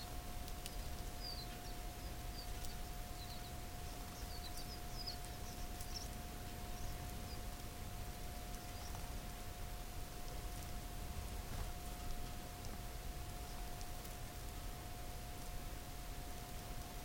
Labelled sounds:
Grey-crowned Rosy Finch (Leucosticte tephrocotis)
- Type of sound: call